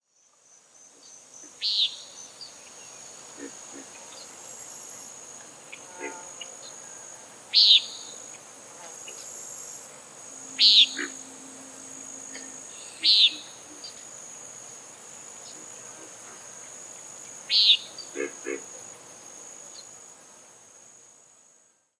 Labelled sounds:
Common Nighthawk (Chordeiles minor)
- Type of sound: call
- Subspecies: chapmani
- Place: Savannah NWR, Jasper County, South Carolina, United States
- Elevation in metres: 0
- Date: 2019-07-21 10:30
- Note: About 10:30A.M. while making a circuit of Savannah National Wildlife Refuge I heard these calls from a freshwater marsh. There was nothing dry for nighthawks to roost on in the marsh, so my first thought was insects. I printed the spectrogram in Raven Lite and compared it to the BNA account for this species and Nathan Pieplow's Field Guide to Bird Sounds of Eastern North America. I recorded this with a Zoom Hn4 Pro and a Sennheiser ME66